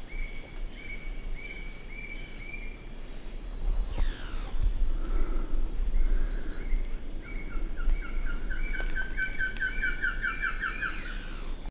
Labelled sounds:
Buff-throated Woodcreeper (Xiphorhynchus guttatus)
- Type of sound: song